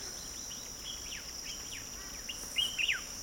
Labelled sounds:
Dark-capped Bulbul (Pycnonotus tricolor)
- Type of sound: masl approx call
- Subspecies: tricolor
- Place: Bigodi Swamp, southeast of Kibale NP, Bunyoro, Uganda
- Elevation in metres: 1200
- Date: 2023-07-03 10:30